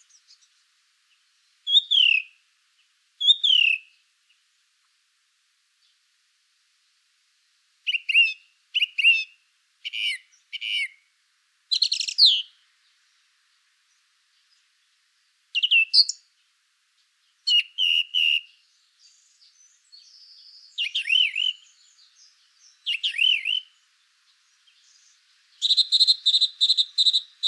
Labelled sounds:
Song Thrush (Turdus philomelos)
- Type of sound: song